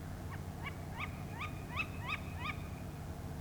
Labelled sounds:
Tawny Owl (Strix aluco)
- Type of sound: nocturnal flight call
- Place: Arrondissement de Lisieux (near Petiville), Calvados, Normandie, France
- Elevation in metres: 20
- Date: 2023-05-02 01:00